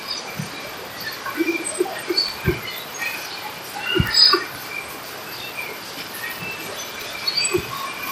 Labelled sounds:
Amazonian Motmot (Momotus momota)
- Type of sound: alarm call
- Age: adult
- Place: Reserva do Setor Sítio de Recreio Caraíbas-Goiânia, Goiás, Brazil
- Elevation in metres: 750
- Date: 2020-04-25 9:54
- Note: Aproximei-me do local onde o casal está fazendo o ninho e um deles pousou e ficou emitindo esse som